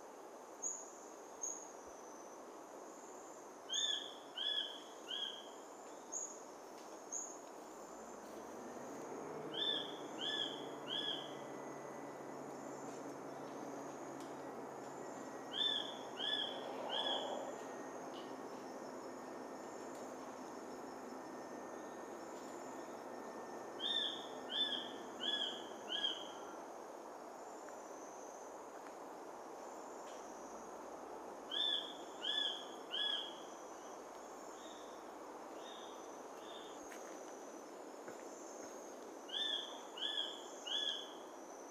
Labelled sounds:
Yellow-spotted Honeyeater (Meliphaga notata)
- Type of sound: call